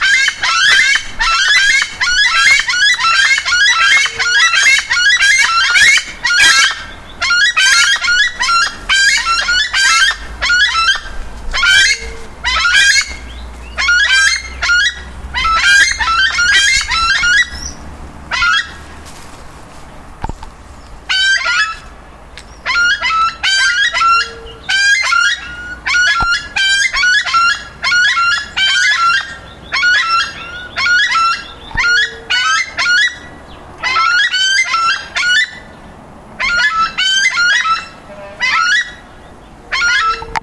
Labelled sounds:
Chestnut-winged Chachalaca (Ortalis garrula)
- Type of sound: alarm call